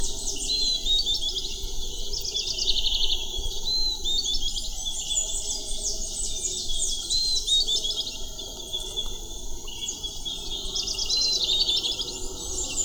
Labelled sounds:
Southern Beardless Tyrannulet (Camptostoma obsoletum)
- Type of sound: song
- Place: Silves, Amazonas, Brazil
- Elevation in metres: 30
- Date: 2013-07-10 05:30